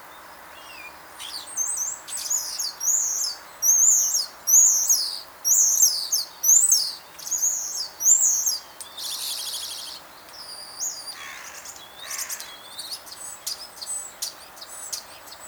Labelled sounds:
Common Starling (Sturnus vulgaris)